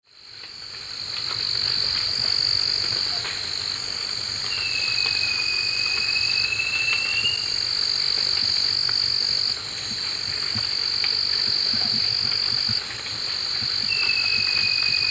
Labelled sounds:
Rufous-capped Antthrush (Formicarius colma)
- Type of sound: song
- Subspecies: nigrifrons
- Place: Orellana: s-bank Río Napo: between Añangu and Laguna Añangu, Ecuador
- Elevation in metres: 240
- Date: 1995-01-10 09:45